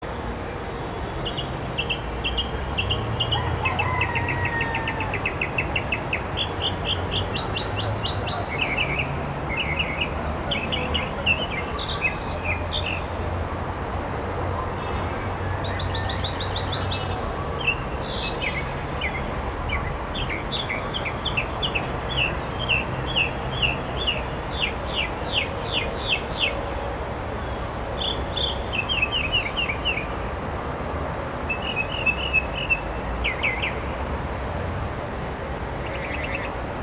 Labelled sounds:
Northern Mockingbird (Mimus polyglottos)
- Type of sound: song
- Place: Santiago De Los Caballeros, Santiago, Dominican Republic
- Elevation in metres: 150
- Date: 2015-01-27 09:30